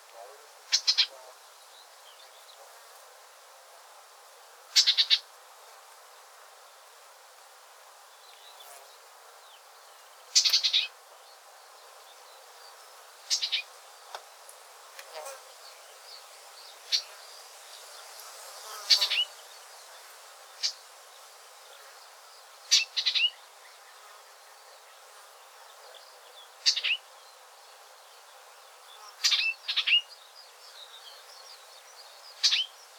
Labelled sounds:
Icterine Warbler (Hippolais icterina)
- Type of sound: call
- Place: Schönbeck, Mecklenburg-Strelitz., Germany
- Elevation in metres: 80
- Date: 2011-06-11 14:00